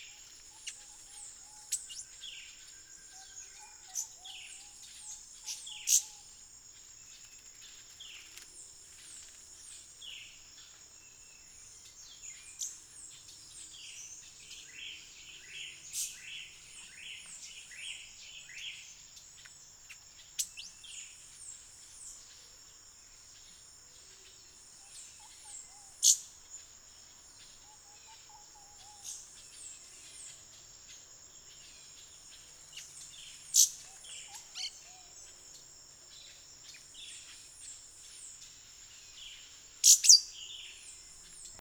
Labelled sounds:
Black-faced Grosbeak (Caryothraustes poliogaster)
- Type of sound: call